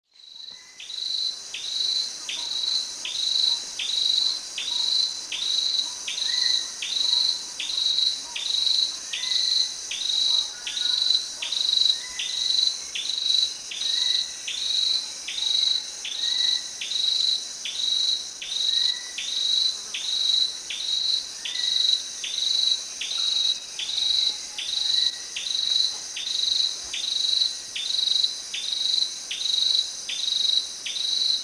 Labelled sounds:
Dark-necked Tailorbird (Orthotomus atrogularis)
- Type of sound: song
- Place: Danum Valley, Sabah, Borneo, Malaysia
- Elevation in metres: 240